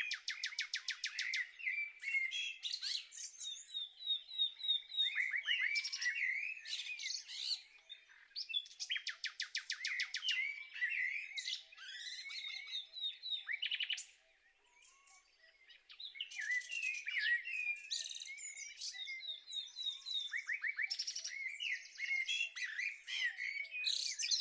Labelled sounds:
Common Blackbird (Turdus merula)